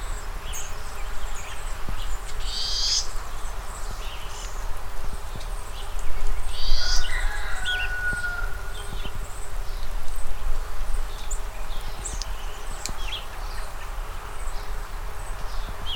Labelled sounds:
Warbling Vireo (Vireo gilvus)
- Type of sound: adult Recorded on a Marantz PMD661 recorder using a Sennheiser ME66 microphone. playback-used:no